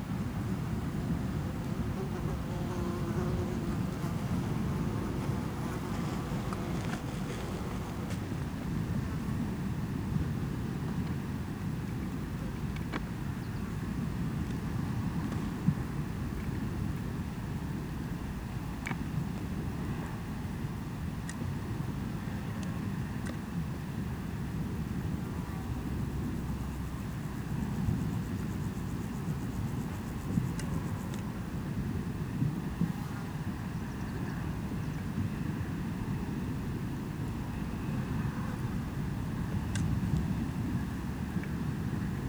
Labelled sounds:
Italian Dune Grasshopper (Omocestus uvarovi)
- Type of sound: calling song